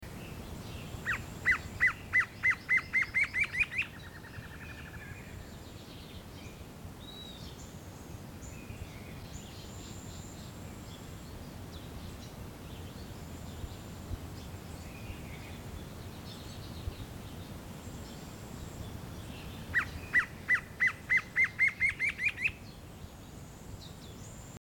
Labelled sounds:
Black-crested Antshrike (Sakesphorus canadensis)
- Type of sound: song
- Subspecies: intermedius
- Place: Embalse de Camatagua, Aragua, Venezuela
- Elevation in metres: 280
- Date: 1985-06-15